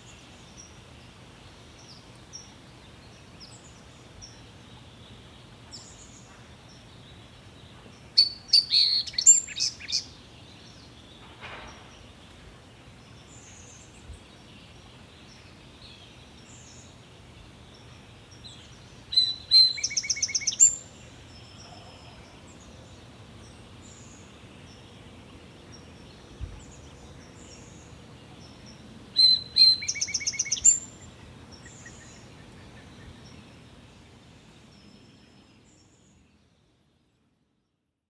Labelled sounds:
Song Sparrow (Melospiza melodia)
- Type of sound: song